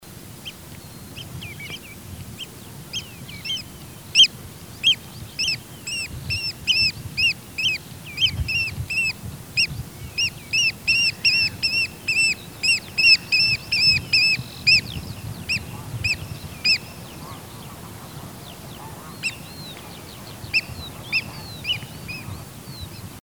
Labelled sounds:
Eurasian Oystercatcher (Haematopus ostralegus)
- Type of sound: call
- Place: Keldsnor, Denmark
- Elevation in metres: 1
- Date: 1986-08-05
- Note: Tape ref. B_5-18